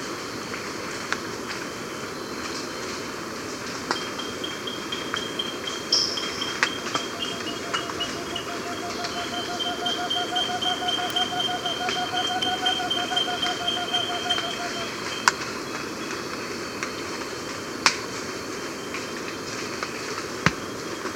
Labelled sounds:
Rufescent Screech Owl (Megascops ingens)
- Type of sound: song